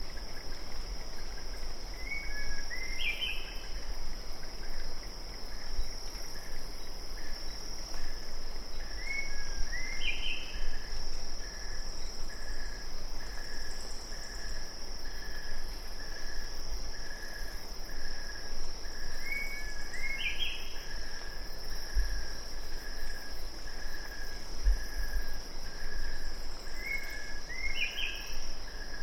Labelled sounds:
Abyssinian Ground Thrush (Geokichla piaggiae)
- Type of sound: song
- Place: Bwindi-Impenetrable National Park, Buhoma, Uganda
- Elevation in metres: 1600
- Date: 2012-05-03
- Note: Same individual as XC103130, but it changed its song in response to playback. Bird not seen; identified by Alfred Twinomujuni